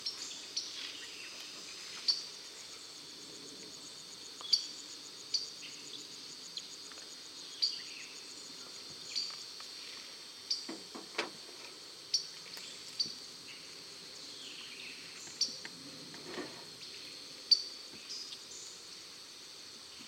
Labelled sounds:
Blue Grosbeak (Passerina caerulea)
- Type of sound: call
- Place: Pollock, Grant Parish, Louisiana, United States
- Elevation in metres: 60
- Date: 2022-07-03 12:00